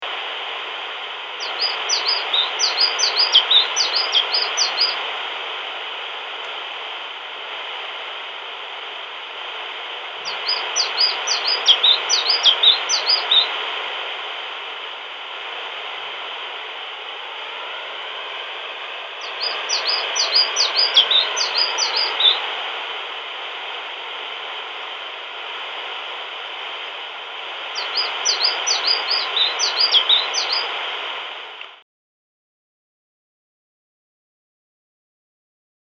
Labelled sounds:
Common Chiffchaff (Phylloscopus collybita)
- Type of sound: Song
- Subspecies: tristis
- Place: N Fuyun, Altai mountains, Xinjiang Province, China
- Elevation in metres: 1400
- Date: 2011-05-18 08:00
- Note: Disturbing noise from nearby river